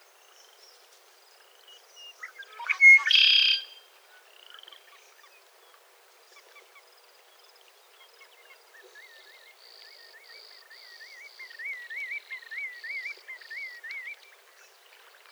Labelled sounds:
Red-winged Blackbird (Agelaius phoeniceus)